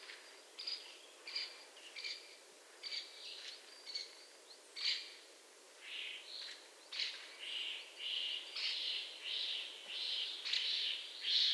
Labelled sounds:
Corsican Nuthatch (Sitta whiteheadi)